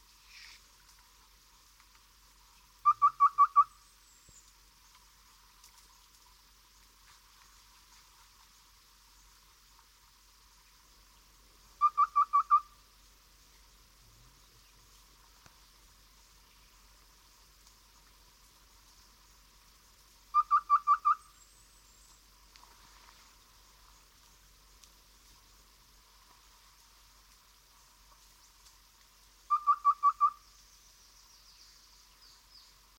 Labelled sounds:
Slender-billed Scimitar Babbler (Pomatorhinus superciliaris)